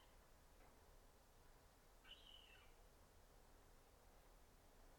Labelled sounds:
Water Rail (Rallus aquaticus)
- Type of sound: nocturnal flight call
- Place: Minnertsga, Waadhoeke, Friesland, Netherlands
- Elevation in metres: 0
- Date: 2022-03-21 03:30